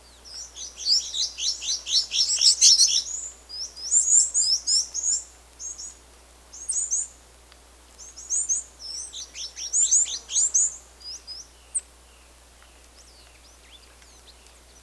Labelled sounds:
Black-chested Mountain Tanager (Cnemathraupis eximia)